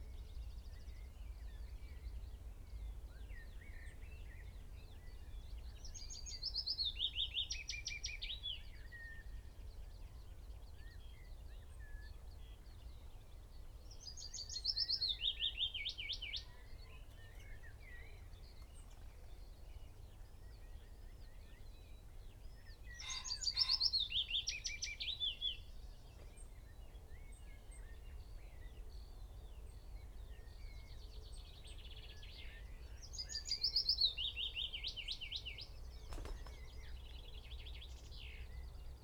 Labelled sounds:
Willow Warbler (Phylloscopus trochilus)
- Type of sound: song